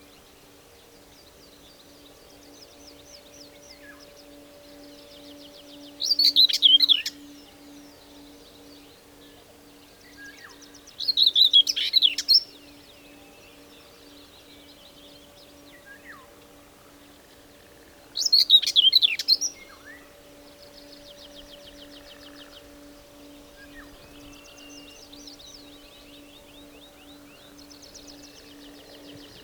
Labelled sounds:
Common Whitethroat (Curruca communis)
- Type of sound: song